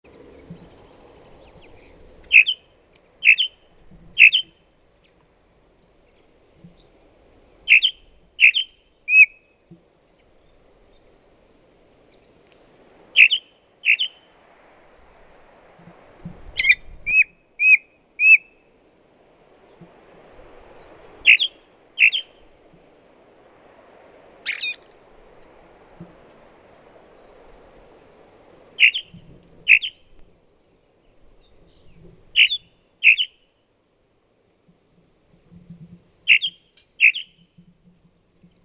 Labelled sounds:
Ring Ouzel (Turdus torquatus)
- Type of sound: song
- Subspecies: alpestris
- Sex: male
- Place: Collio, Provincia di Brescia, Lombardia, Italy
- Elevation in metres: 1700
- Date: 2016-05-30 13:30